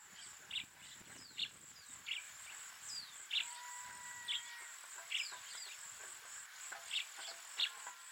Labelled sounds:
Sahel Bush Sparrow (Gymnoris dentata)
- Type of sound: call
- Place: Campement Kangaba, Koulikoro, Mali
- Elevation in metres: 400
- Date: 2016-01-09 18:00
- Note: Two birds together, at dusk